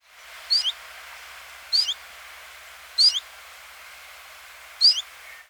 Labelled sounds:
Common Chiffchaff (Phylloscopus collybita)
- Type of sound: call
- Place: Bavaria (near Schliersee), Oberbayern, Bayern, Germany
- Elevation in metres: 800
- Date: 2017-05-05 18:00
- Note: Disyllabic "sweeoo"-call from bird carrying fecal sac, hence local breeder